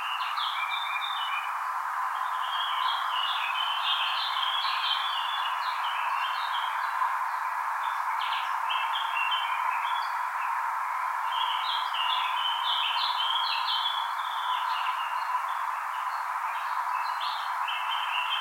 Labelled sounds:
Eurasian Blackcap (Sylvia atricapilla)
- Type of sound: song